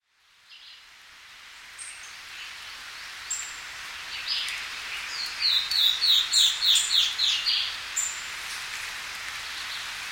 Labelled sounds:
Star-throated Antwren (Rhopias gularis)
- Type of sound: song
- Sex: male
- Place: Mampituba, Rio Grande do Sul, Brazil
- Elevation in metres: 360
- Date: 2017-10-25 09:30